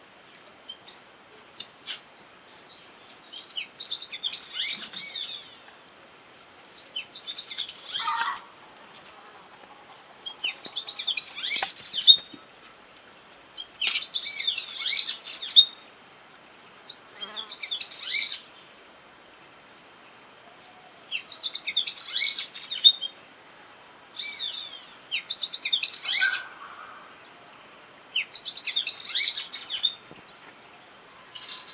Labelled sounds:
Purple-throated Euphonia (Euphonia chlorotica)
- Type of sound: song